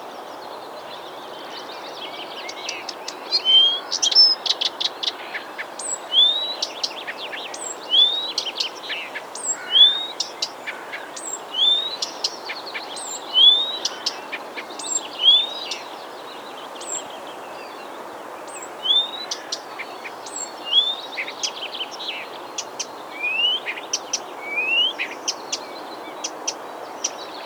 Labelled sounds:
Blyth's Reed Warbler (Acrocephalus dumetorum)
- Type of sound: song